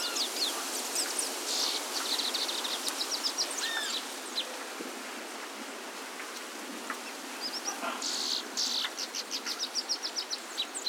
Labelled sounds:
Grey Seedeater (Sporophila intermedia)
- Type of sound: song